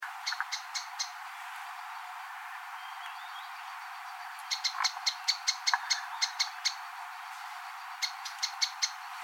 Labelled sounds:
Hill Prinia (Prinia superciliaris)
- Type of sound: alarm call, call
- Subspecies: superciliaris
- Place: Shimentai, Yingde, Qingyuan Shi, Guangdong Sheng, China
- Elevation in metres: 190
- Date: 2016-02-28 08:00